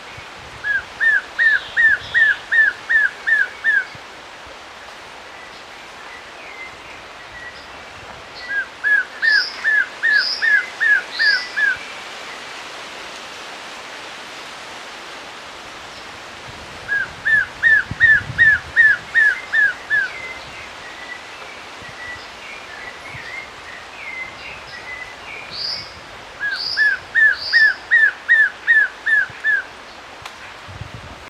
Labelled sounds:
White-bearded Antshrike (Biatas nigropectus)
- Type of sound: song